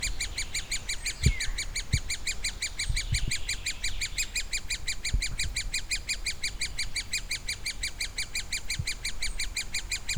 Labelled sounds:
Great Spotted Woodpecker (Dendrocopos major)
- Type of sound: begging call
- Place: Saarpfalz-Kreis (near Gersheim), Moselle, Saarland, Germany
- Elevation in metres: 380
- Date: 2023-05-31 14:25